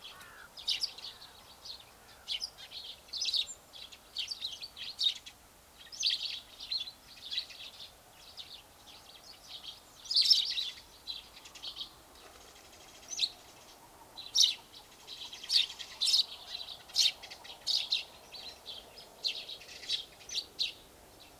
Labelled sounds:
Eurasian Tree Sparrow (Passer montanus)
- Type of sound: call